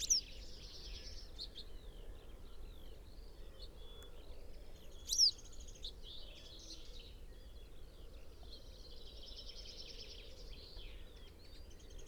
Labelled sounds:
Western Yellow Wagtail (Motacilla flava)